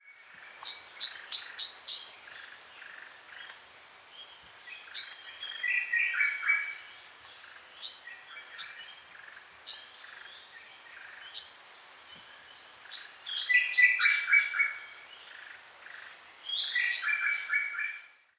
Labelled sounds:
Scarlet-breasted Flowerpecker (Prionochilus thoracicus)
- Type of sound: call
- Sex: male
- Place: Samunsam Wildlife Sanctuary, Malaysia
- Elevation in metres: 30
- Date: 2017-07-01 09:00